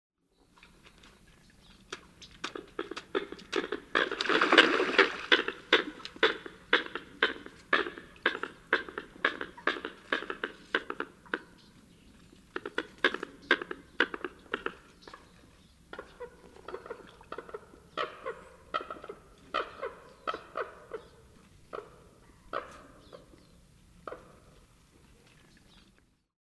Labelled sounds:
American Coot (Fulica americana)
- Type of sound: call
- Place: Peña Blanca Lake, Arizona, United States
- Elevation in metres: 1200
- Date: 2017-12-27 07:51
- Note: two interacting, a third called at the end